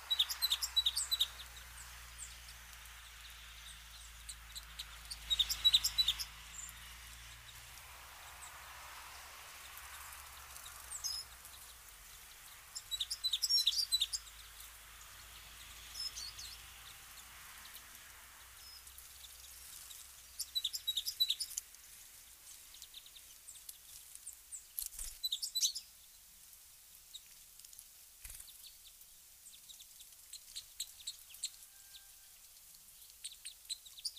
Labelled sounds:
Red Crossbill (Loxia curvirostra)